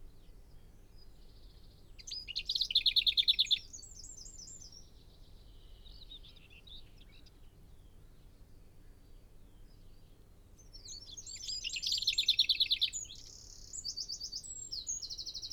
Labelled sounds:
Lesser Whitethroat (Curruca curruca)